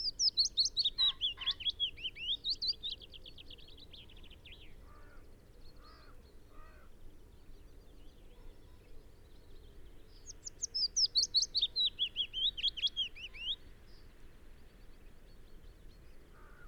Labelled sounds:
Willow Warbler (Phylloscopus trochilus)
- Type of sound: song